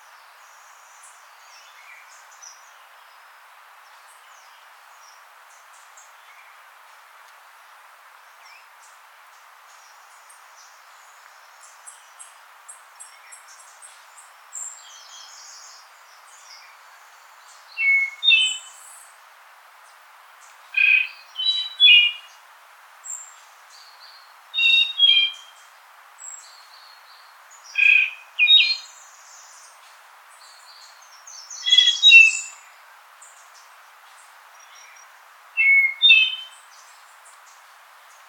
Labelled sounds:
Speckled Nightingale-Thrush (Catharus maculatus)
- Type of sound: song